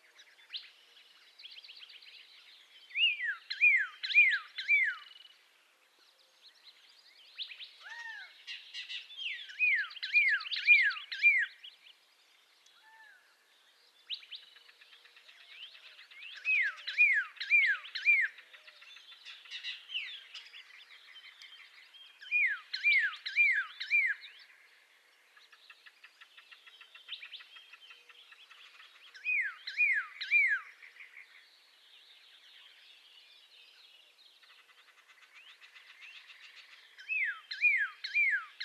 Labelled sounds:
Pyrrhuloxia (Cardinalis sinuatus)
- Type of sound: song